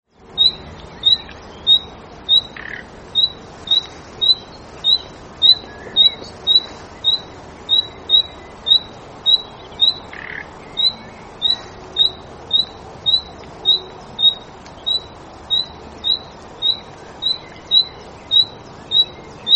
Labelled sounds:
Common Nightingale (Luscinia megarhynchos)
- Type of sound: call
- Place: Painshill Farm, Dunsfold, United Kingdom
- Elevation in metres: 70
- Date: 2021-05-02 12:57